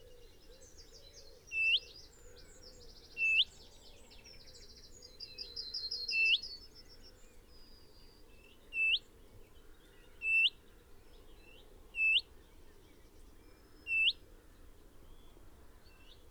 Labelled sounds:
Willow Warbler (Phylloscopus trochilus)
- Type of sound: call